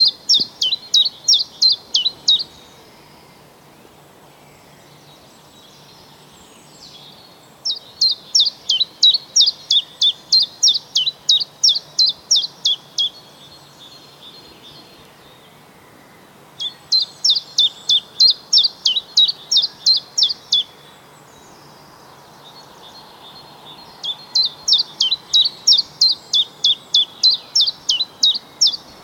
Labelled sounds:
Common Chiffchaff (Phylloscopus collybita)
- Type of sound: song
- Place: Laheküla, Saaremaa Parish, Saare maakond, Estonia
- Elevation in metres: 10
- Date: 2020-04-29 05:40
- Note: In the top of the tree near by road